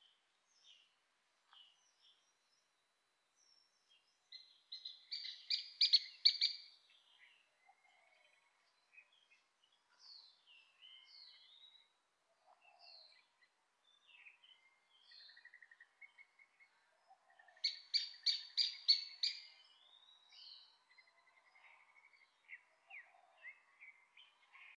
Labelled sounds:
Grey-capped Pygmy Woodpecker (Yungipicus canicapillus)
- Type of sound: song